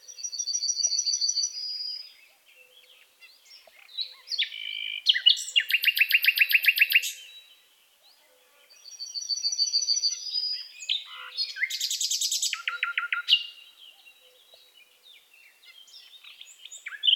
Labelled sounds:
Common Nightingale (Luscinia megarhynchos)
- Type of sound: song